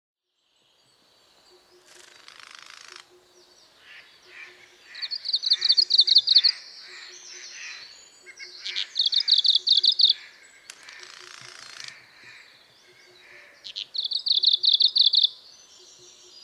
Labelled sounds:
Japanese Leaf Warbler (Phylloscopus xanthodryas)
- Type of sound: call, song
- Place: Mount Fuji east side, Japan
- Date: 2015-05-20 7:30
- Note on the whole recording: Obvious wing-rattle during display